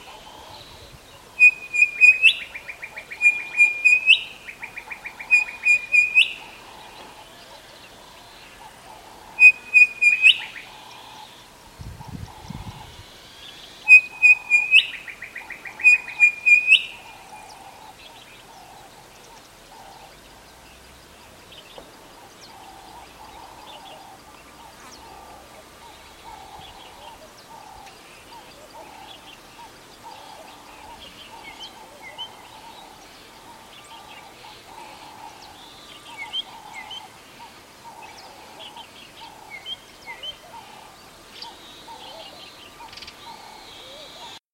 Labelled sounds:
Bokmakierie (Telophorus zeylonus)
- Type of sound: duet, song
- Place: Breede River DC, Cape Winelands, Western Cape, South Africa
- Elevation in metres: 440
- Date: 2017-05-04 10:32
- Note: The classic bokmakierie phrase answered by whitwhitwhitwhitwhit and then putee putee of third bird near end